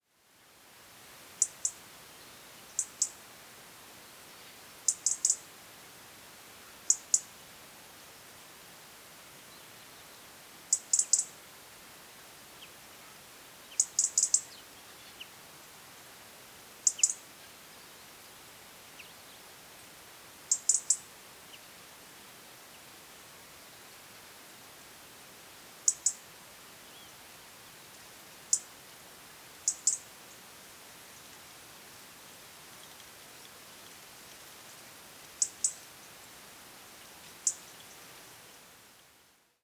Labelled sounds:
European Robin (Erithacus rubecula)
- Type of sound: call
- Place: Tanoeiro, Castro Marim, Faro, Portugal
- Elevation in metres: 80
- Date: 2020-02-17 17:53